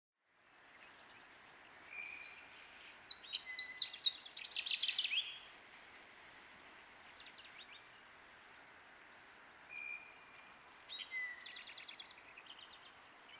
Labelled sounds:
Nashville Warbler (Leiothlypis ruficapilla)
- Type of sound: call, song
- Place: Huron National Forest, near Mio, Michigan, United States
- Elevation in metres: 360
- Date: 2011-05-16 06:40